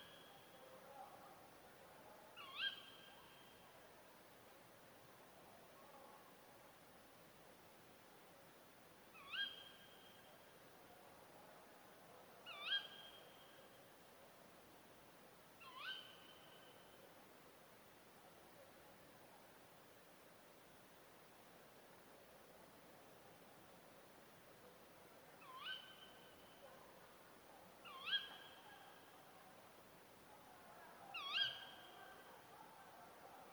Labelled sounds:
Tawny Owl (Strix aluco)
- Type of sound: call